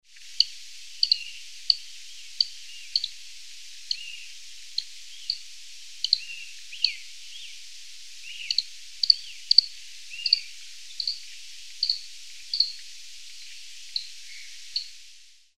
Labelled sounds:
White-throated Treerunner (Pygarrhichas albogularis)
- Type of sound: song
- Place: PN Lago Puelo, Chubut, Argentina